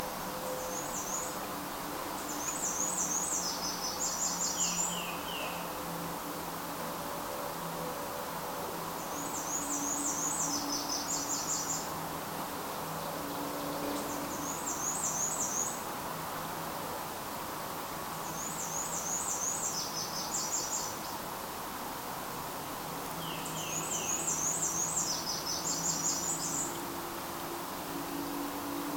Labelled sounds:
Black-and-white Warbler (Mniotilta varia)
- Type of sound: song
- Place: Double Trouble State Park, Ocean County, New Jersey, United States
- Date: 2019-06-01 18:00
- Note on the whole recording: Quite complex alternate song. Not sure I've heard this many different trills in this vocalization before